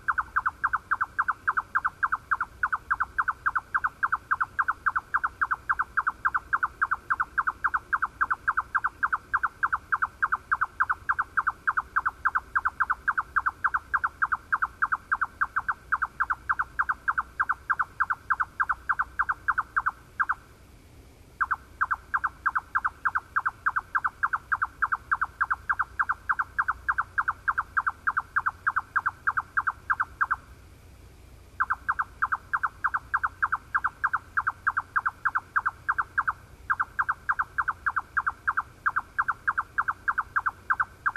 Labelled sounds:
Red-necked Nightjar (Caprimulgus ruficollis)